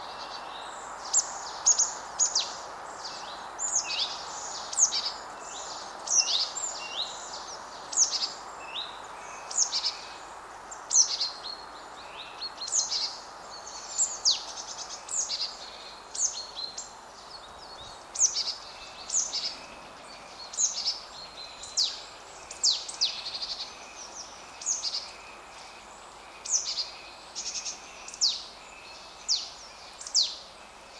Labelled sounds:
Marsh Tit (Poecile palustris)
- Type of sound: alarm call, call
- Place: Hov, Uppsala, Uppsala län, Sweden
- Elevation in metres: 30
- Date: 2015-10-24 11:00
- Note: Sounds like the birds are upset in this recording. Perhaps a tawny owl or sparrowhak in the area. This is the same recording as XC616836 without no editing